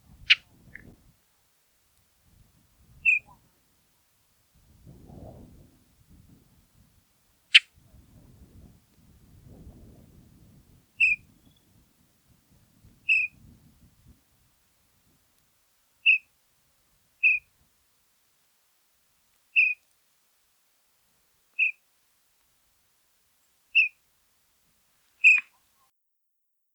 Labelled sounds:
Sage Thrasher (Oreoscoptes montanus)
- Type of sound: call